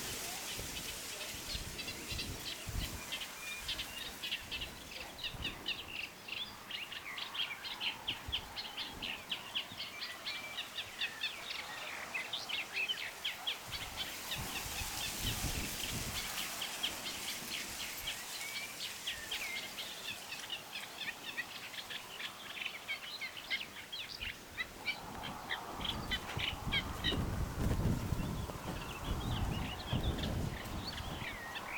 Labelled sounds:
Eurasian Reed Warbler (Acrocephalus scirpaceus)
- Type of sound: song